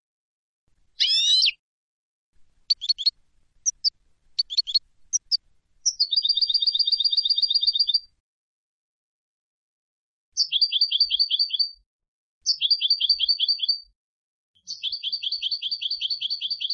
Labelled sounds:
European Goldfinch (Carduelis carduelis)
- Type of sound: song